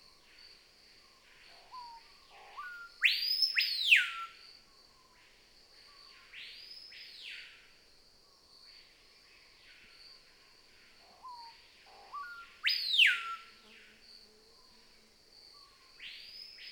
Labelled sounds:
Screaming Piha (Lipaugus vociferans)
- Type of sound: song
- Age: adult
- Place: Carajás, Aguas Claras area, Pará, Brazil
- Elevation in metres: 320
- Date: 2022-06-25 09:37